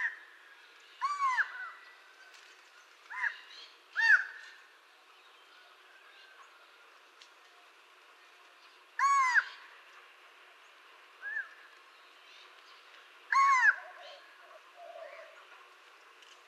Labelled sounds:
Sinaloa Crow (Corvus sinaloae)
- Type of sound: call